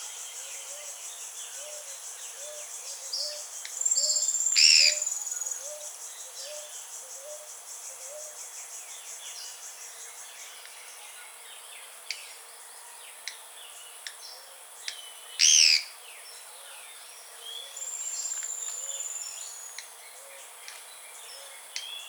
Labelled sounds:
Pale-eyed Pygmy Tyrant (Atalotriccus pilaris)